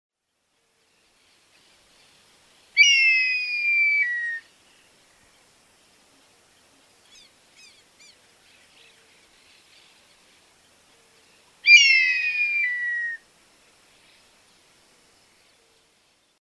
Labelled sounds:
Savanna Hawk (Buteogallus meridionalis)
- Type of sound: call
- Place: Estancia El Potrero, Gualeguaychu, Entre Rios, Argentina
- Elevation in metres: 50